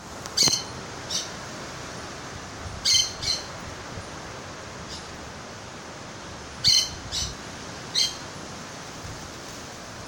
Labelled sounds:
Orange-chinned Parakeet (Brotogeris jugularis)
- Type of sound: aberrant, call
- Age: adult
- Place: El Valle de Antón, Coclé Province, Panama
- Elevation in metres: 600
- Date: 2020-12-18 11:00
- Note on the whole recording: I was biking on a single-lane, dirt road and heard the songs recorded here, which are the screeching calls of lone, caged Orange-chinned Parakeets (see XC611016) mixed with the chattering calls (see XC573241) of wild Orange-chinned Parakeets, which was confusing to me. So I stopped, recorded, then asked the woman who lived there about the birds. She had raised them from when nestling age, released them, and still feeds them whenever they come to her house. So they are tame but not caged, and they have songs/calls halfway between caged birds and wild birds